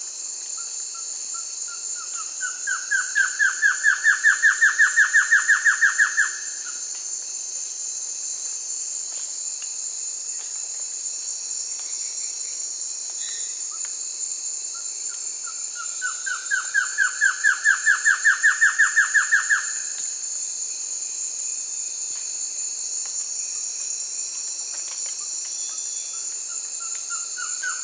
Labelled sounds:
Buff-throated Woodcreeper (Xiphorhynchus guttatus)
- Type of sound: song
- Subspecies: guttatoides
- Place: Reserva Natural Palmarí, Rio Javarí, AM, Brazil
- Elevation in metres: 80
- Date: 2018-09-09 16:00